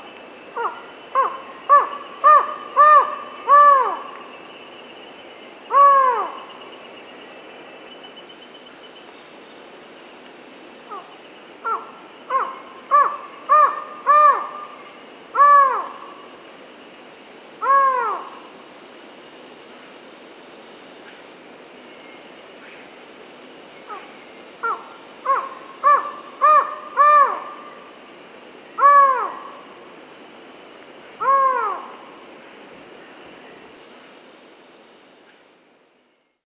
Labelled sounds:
Collared Forest Falcon (Micrastur semitorquatus)
- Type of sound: song